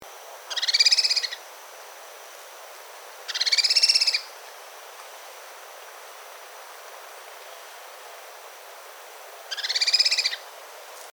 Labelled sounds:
Gold-ringed Tanager (Bangsia aureocincta)
- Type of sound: song
- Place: Road to San Jose del Palmar, Serrania de las Paraguas, Choco, Colombia
- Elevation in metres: 1820
- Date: 2008-07-31 13:50
- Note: song from a different bird than XC 22115, this one also from the male of a pair leading around an older juvenile